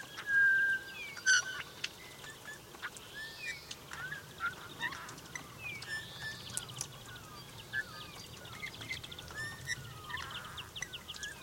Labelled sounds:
Eurasian Bullfinch (Pyrrhula pyrrhula)
- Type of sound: song